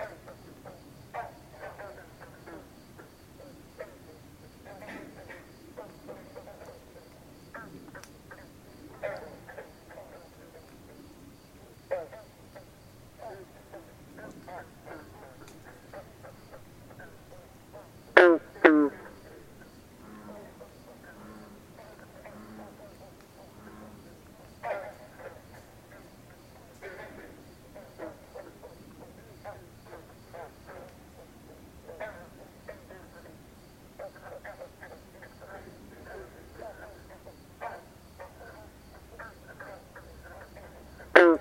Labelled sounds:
Bronze Frog (Aquarana clamitans)
- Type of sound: advertisement call